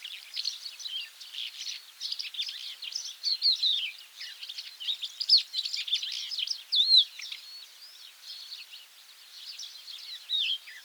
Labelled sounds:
Crested Lark (Galerida cristata)